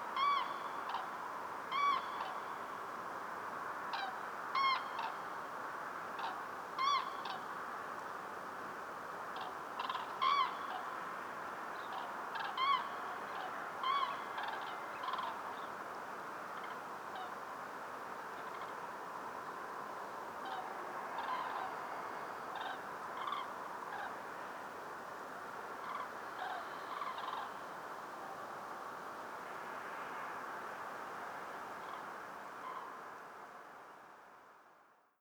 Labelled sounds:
Common Crane (Grus grus)
- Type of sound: nocturnal flight call